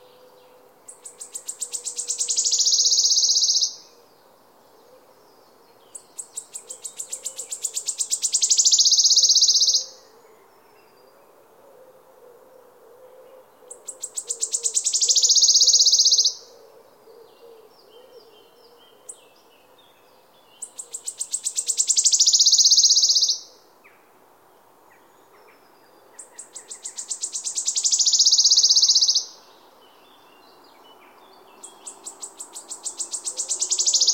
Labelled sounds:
Wood Warbler (Phylloscopus sibilatrix)
- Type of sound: song